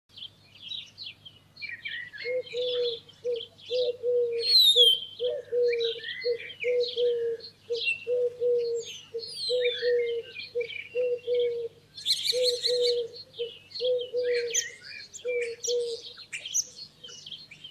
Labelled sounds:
Eurasian Collared Dove (Streptopelia decaocto)
- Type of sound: song
- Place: Brandenburg (near Tauche), Brandenburg, Germany
- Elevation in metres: 60
- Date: 2017-05-25 05:40